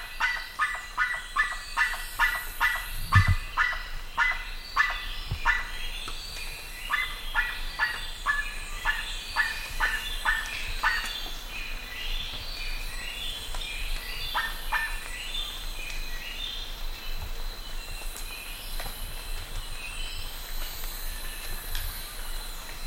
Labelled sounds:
Cauca Guan (Penelope perspicax)
- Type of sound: alarm call